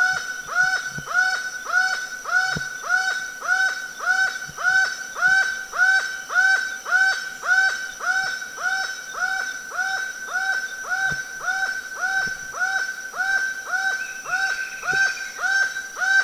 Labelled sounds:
Laughing Falcon (Herpetotheres cachinnans)
- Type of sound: song